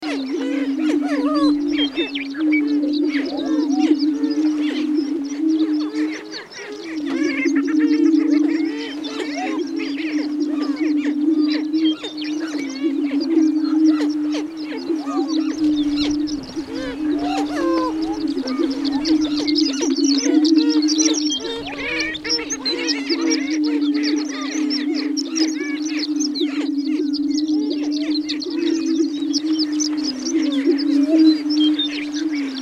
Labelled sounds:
Greater Prairie Chicken (Tympanuchus cupido)
- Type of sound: call, lek
- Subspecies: pinnatus
- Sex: male
- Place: Wray, Yuma Co., Colorado, United States
- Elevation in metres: 1100
- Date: 2015-04-18 05:44